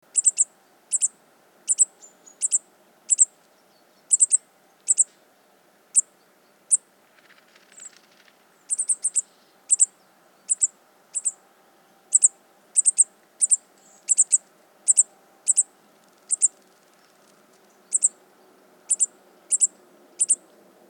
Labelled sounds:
Cirl Bunting (Emberiza cirlus)
- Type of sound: begging call
- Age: juvenile
- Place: Forêt Domaniale des Trois Pignons (near Arbonne-la-Forêt), Seine-et-Marne, Île-de-France, France
- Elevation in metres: 70
- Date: 2013-09-04 10:30
- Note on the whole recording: A dependent juvenile . Begging calls. This juvenile will be soon independent. Probably the same bird than XC146341, but a few days later